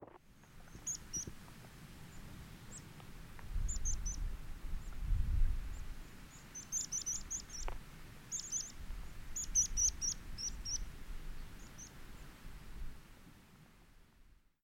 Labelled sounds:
Meadow Pipit (Anthus pratensis)
- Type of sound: flight call
- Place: Melmore Head, Ireland
- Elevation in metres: 10
- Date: 2020-07-12 10:00
- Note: Flight calls from two birds